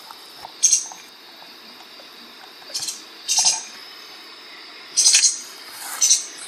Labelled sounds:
Sharp-tailed Streamcreeper (Lochmias nematura)
- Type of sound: alarm call, call
- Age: adult
- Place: Brasília, Distrito Federal, Brazil
- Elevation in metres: 1000
- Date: 2020-12-17 5:51